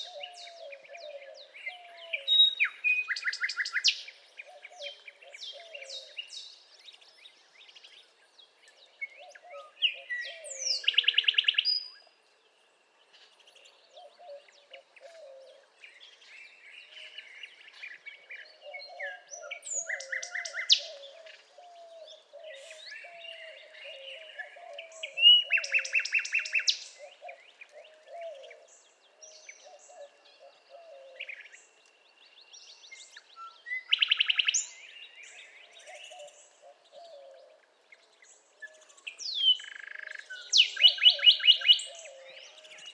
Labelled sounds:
Sinaloa Wren (Thryophilus sinaloa)
- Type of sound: song